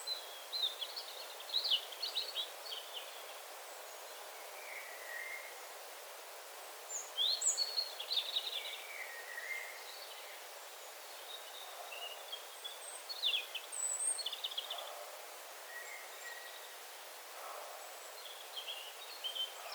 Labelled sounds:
European Robin (Erithacus rubecula)
- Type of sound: song